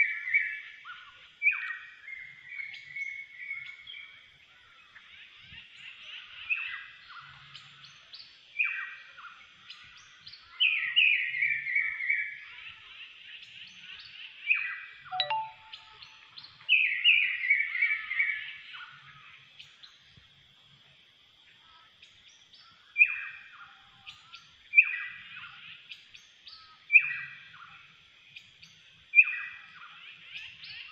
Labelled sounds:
Rüppell's Robin-Chat (Cossypha semirufa)